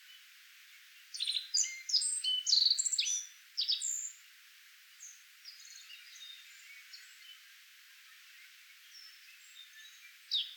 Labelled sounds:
Black-faced Bunting (Emberiza spodocephala)
- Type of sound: song
- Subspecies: personata
- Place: Lake Kussharo, Teshikaga, Hokkaido Prefecture, Japan
- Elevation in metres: 140
- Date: 2018-06-11 10:00
- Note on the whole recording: HiPass >1500 Hz NR=8db